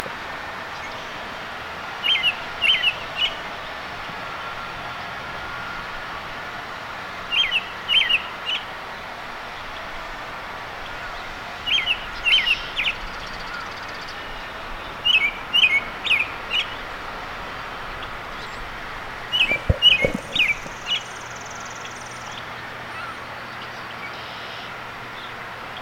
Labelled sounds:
American Robin (Turdus migratorius)